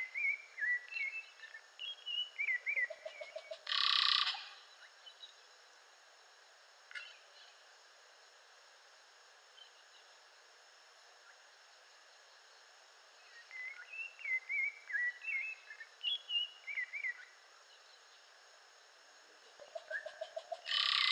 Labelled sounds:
Dusky-green Oropendola (Psarocolius atrovirens)
- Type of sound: song